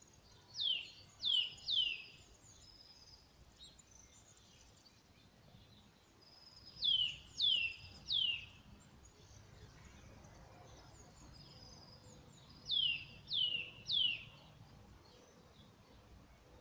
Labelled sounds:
Eurasian Nuthatch (Sitta europaea)
- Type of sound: song
- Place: Vallès Oriental (near Cardedeu), Barcelona, Catalunya, Spain
- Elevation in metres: 200
- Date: 2024-03-31 12:18